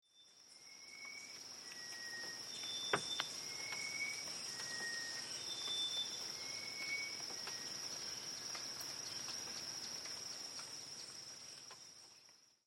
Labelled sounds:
Chestnut-breasted Wren (Cyphorhinus thoracicus)
- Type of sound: song
- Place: Rio Negro (near Río Negro), Cantón Baños, Tungurahua, Ecuador
- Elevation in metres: 1500
- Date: 2023-09-23 17:00